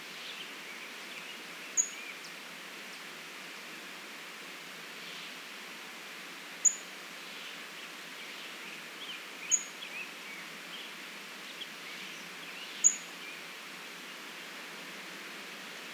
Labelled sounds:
Cordilleran Flycatcher (Empidonax occidentalis)
- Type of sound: call